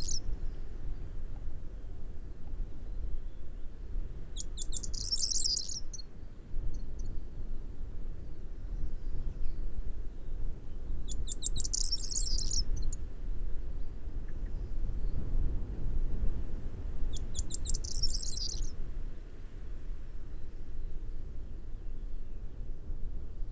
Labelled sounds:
Corn Bunting (Emberiza calandra)
- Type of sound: song